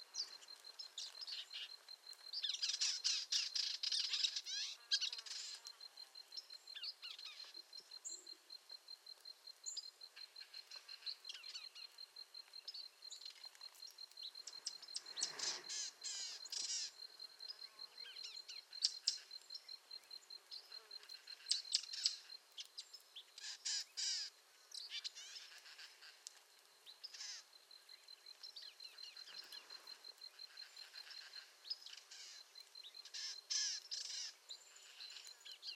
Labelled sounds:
Black-capped Gnatcatcher (Polioptila nigriceps)